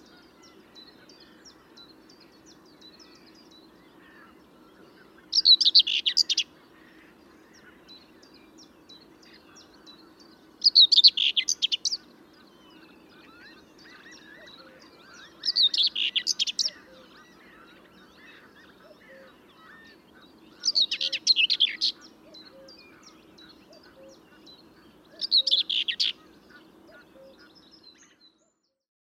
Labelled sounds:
Common Whitethroat (Curruca communis)
- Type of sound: song